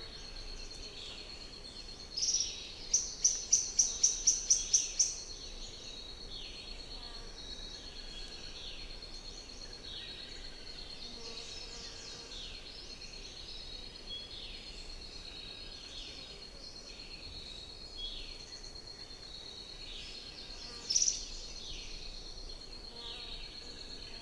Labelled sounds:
Ochre-breasted Foliage-gleaner (Anabacerthia lichtensteini)
- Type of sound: song